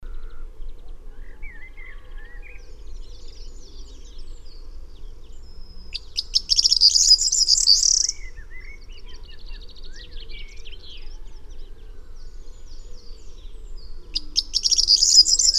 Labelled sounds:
Corn Bunting (Emberiza calandra)
- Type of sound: song
- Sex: male
- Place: Ryedale District (near Helperthorpe), North Yorkshire, England, United Kingdom
- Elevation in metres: 90
- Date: 2008-06-08 05:11
- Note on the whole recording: Corn bunting soundscape ... parabolic ... no filtering